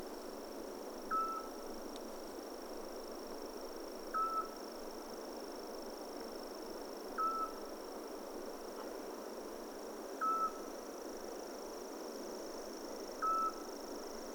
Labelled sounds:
Eurasian Scops Owl (Otus scops)
- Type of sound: song
- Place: Bouquemont, Meuse, Grand Est, France
- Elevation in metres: 220
- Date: 2017-06-17 00:30